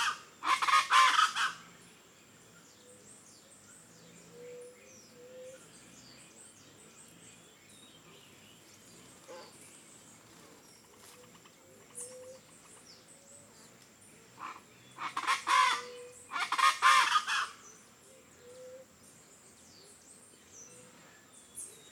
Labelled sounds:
Rufous-vented Chachalaca (Ortalis ruficauda)
- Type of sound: call